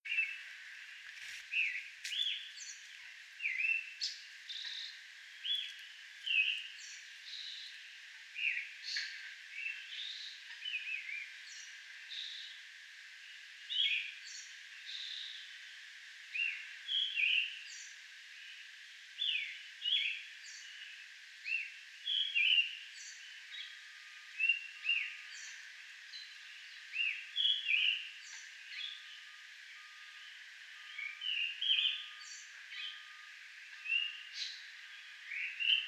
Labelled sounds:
Austral Thrush (Turdus falcklandii)
- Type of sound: song
- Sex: male
- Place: Cerro Nielol, Temuco, IX Region, Chile
- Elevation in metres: 280
- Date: 2016-12-01 17:00